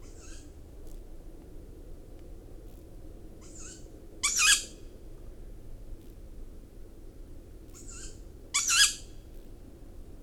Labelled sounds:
Tawny Owl (Strix aluco)
- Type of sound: call